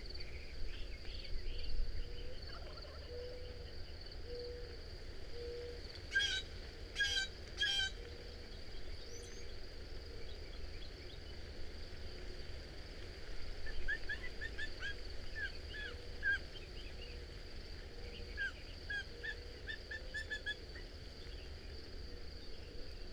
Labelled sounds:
Blue Jay (Cyanocitta cristata)
- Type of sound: call